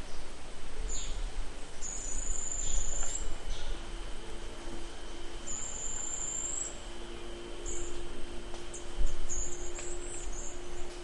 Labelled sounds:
Golden-crowned Spadebill (Platyrinchus coronatus)
- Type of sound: song